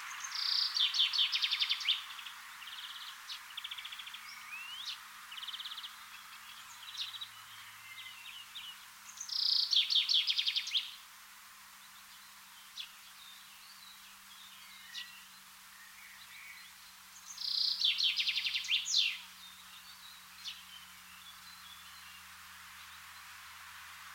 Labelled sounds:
Common Chaffinch (Fringilla coelebs)
- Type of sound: song